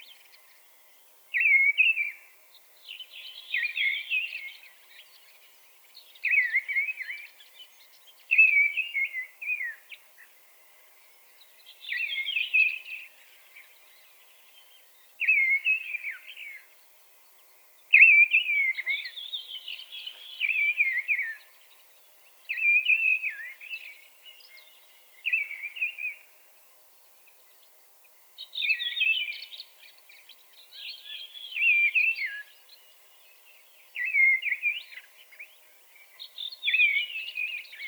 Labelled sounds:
Mistle Thrush (Turdus viscivorus)
- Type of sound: song